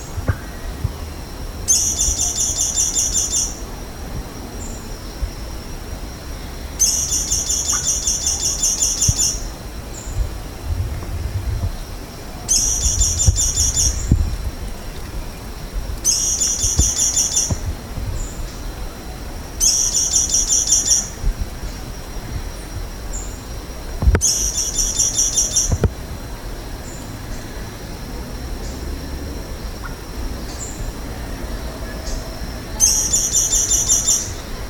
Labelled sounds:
White-throated Hummingbird (Leucochloris albicollis)
- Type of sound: song